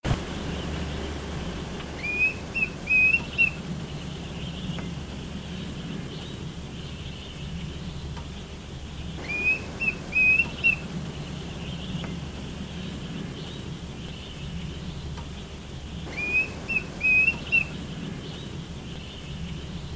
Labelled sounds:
Klaas's Cuckoo (Chrysococcyx klaas)
- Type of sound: call
- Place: Grahamstown (near Alicedale), Western District, Eastern Cape, South Africa
- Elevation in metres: 340
- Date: 2014-11-09 10:30
- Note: Bird seen calling from a row of bushes near ploughed lands